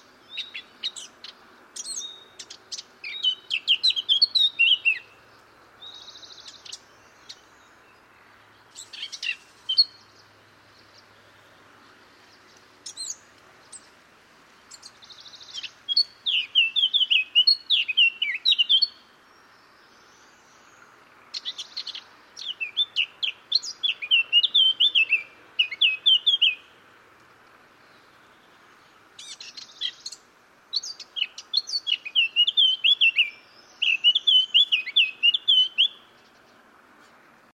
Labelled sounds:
Eurasian Blackcap (Sylvia atricapilla)
- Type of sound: song